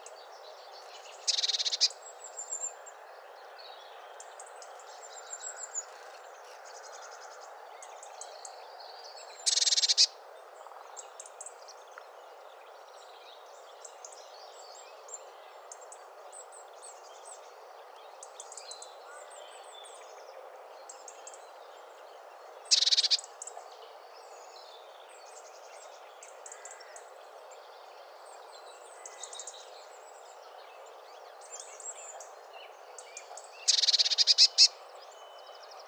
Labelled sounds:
Eurasian Blue Tit (Cyanistes caeruleus)
- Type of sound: call